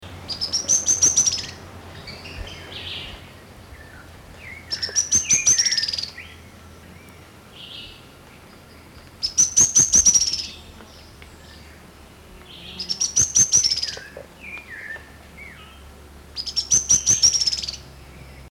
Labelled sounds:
Grey-headed Spinetail (Cranioleuca semicinerea)
- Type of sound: song
- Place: Serra de Baturité, Ceará, Brazil
- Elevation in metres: 690
- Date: 2007-01-30 09:20
- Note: reponse to playback